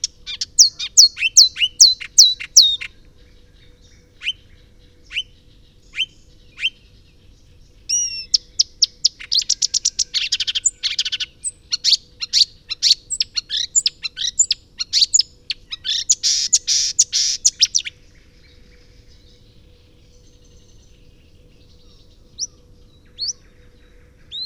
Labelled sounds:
Marsh Warbler (Acrocephalus palustris)
- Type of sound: song